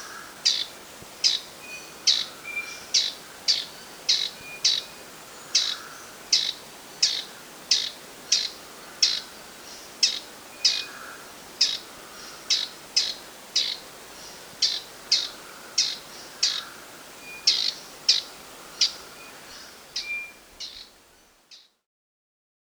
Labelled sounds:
Sunda Bush Warbler (Horornis vulcanius)
- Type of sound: call